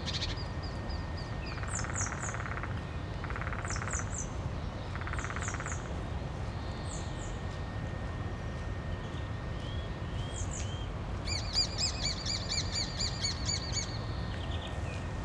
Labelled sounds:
Lesser Spotted Woodpecker (Dryobates minor)